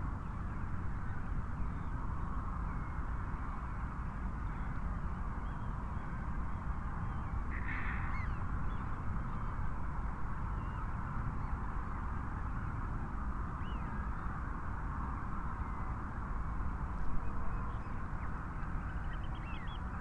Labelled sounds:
Pink-footed Goose (Anser brachyrhynchus)